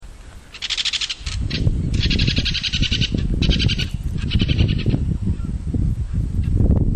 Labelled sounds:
Ringed Kingfisher (Megaceryle torquata)
- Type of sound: flight call
- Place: Banhado do Maçarico region, Rio Grande, Rio Grande do Sul, Brazil
- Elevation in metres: 4
- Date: 2012-06-20 16:00
- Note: Pair calling in flight over grassland-wetland mosaic